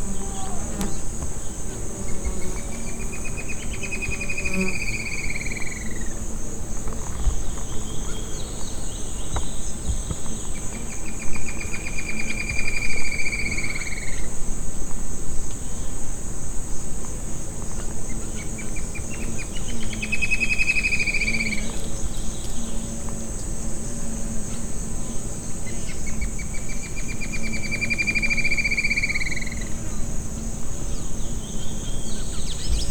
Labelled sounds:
Straight-billed Woodcreeper (Dendroplex picus)
- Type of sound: song